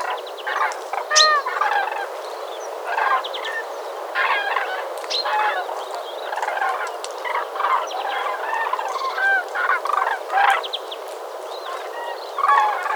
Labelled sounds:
Common Crane (Grus grus)
- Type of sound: flight call